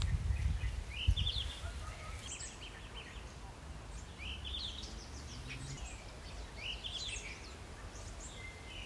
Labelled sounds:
Yellow-rumped Flycatcher (Ficedula zanthopygia)
- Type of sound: song
- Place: Beijing, Peking University Campus, China
- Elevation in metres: 50
- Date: 2021-05-20 08:59